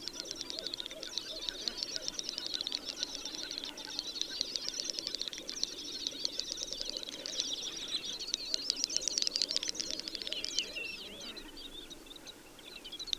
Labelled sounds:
Great Snipe (Gallinago media)
- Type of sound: song